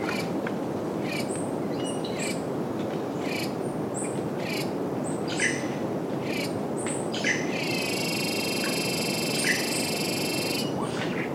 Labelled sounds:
Red-bellied Grackle (Hypopyrrhus pyrohypogaster)